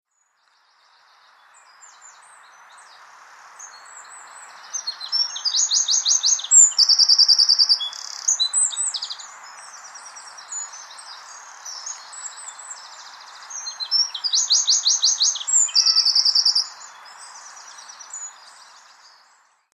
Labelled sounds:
Eurasian Wren (Troglodytes troglodytes)
- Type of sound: song
- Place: Genneper Parken, Eindhoven, Noord-Brabant, Netherlands
- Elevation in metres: 20
- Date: 2020-03-14 10:26